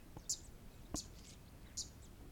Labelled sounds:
Zitting Cisticola (Cisticola juncidis)
- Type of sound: call
- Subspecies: juncidis
- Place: Vila Franca de Xira, Vila Franca de Xira, Lisbon, Portugal
- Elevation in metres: 0
- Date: 2023-12-30 11:30